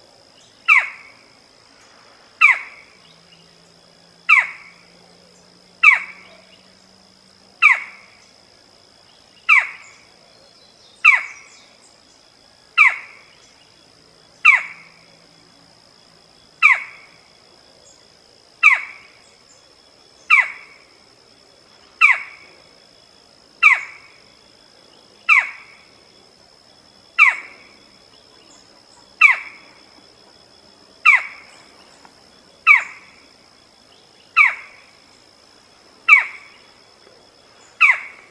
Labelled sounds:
Barred Forest Falcon (Micrastur ruficollis)